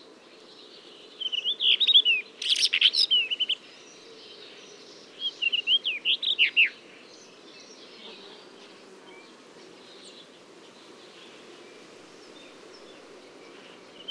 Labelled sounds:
Blue Rock Thrush (Monticola solitarius)
- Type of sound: song